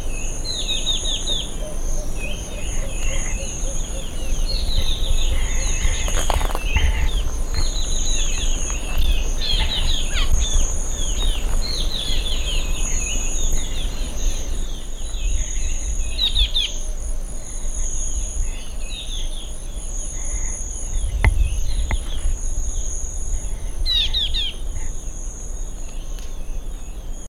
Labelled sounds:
Dusky White-eye (Zosterops finschii)
- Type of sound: call